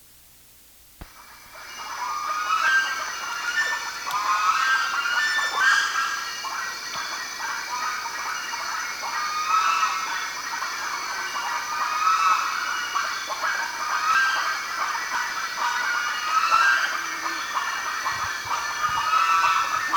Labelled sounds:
Cauca Guan (Penelope perspicax)
- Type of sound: call, song
- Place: Bremen-Buenos Aires, Vereda Cruces, Filandia, Quindío, Colombia
- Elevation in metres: 1930
- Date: 2008-02-06 18:25
- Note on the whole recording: A group of eight birds singing at dusk perching in different branches. ID accurancy: 100%. Habitat: Understory of low montane forest. Weather: Sunny and clear sky. Code: OHM023A_1056 Penelope perspicax. Equipment: Marantz PMD 222 with Sennheiser ME 66, TDK 60 SA-II